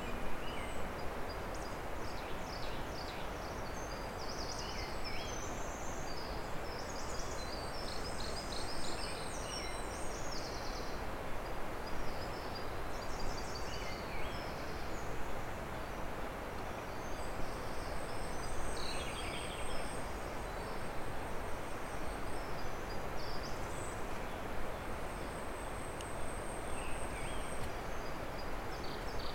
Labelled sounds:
Blakiston's Fish Owl (Bubo blakistoni)
- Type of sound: call